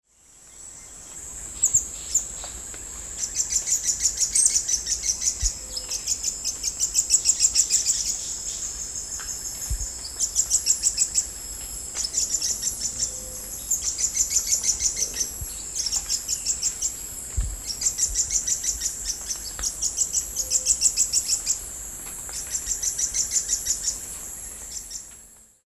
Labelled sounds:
Checker-throated Stipplethroat (Epinecrophylla fulviventris)
- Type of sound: call
- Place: Esmeraldas: Playa de Oro, village and vicinity, Río Santiago, Ecuador
- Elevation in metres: 60
- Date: 1997-03-13